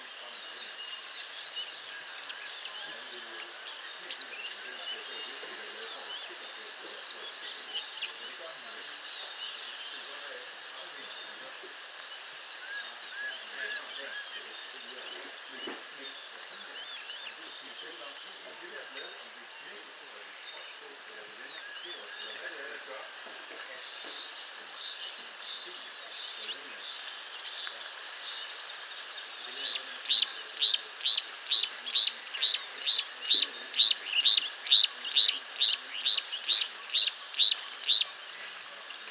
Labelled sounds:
Mediterranean Flycatcher (Muscicapa tyrrhenica)
- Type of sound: song
- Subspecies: balearica
- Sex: male
- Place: Mendjah Mvouni, Mbam-et-Kim, Centre, Cameroon
- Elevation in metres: 750
- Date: 2021-04-08 14:00